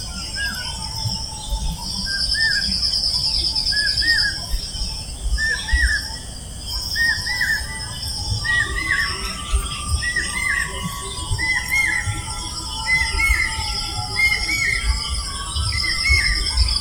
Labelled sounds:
Common Hawk-Cuckoo (Hierococcyx varius)
- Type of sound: call
- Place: IIT Madras, Chennai, Tamil Nadu, India
- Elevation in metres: 10
- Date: 2015-10-10 05:30